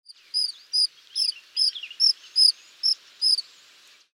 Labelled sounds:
Rufous Chatterer (Argya rubiginosa)
- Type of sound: call
- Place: Melka Ghebdu, Ethiopia
- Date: 2015-12-04 9:30